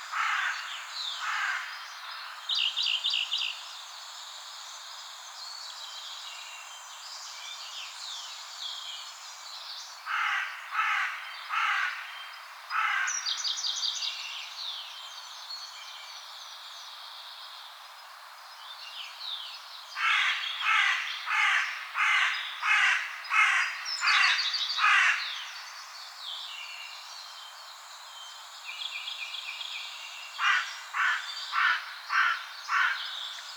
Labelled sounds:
Carrion Crow (Corvus corone)
- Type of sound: call